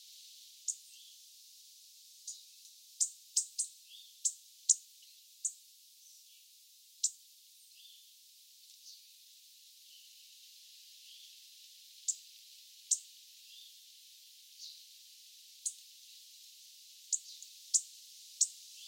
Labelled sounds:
White-winged Warbler (Xenoligea montana)
- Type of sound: call
- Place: Zapoten, Dominican Republic
- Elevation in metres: 2000
- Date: 2016-03-16 14:30